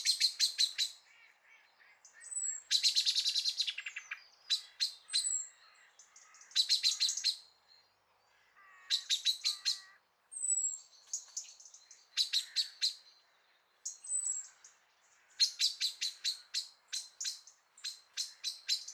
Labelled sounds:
Common Blackbird (Turdus merula)
- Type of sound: alarm call